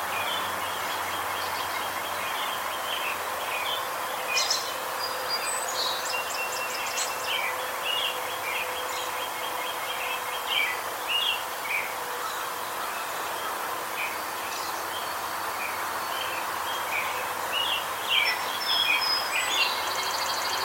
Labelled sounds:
Song Sparrow (Melospiza melodia)
- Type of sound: song